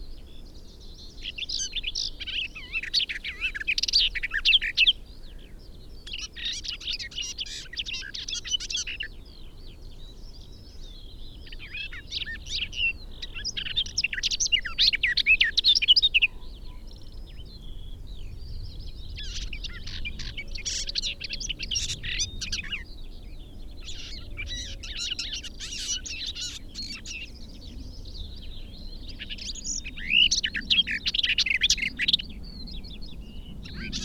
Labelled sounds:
Garden Warbler (Sylvia borin)
- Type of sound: song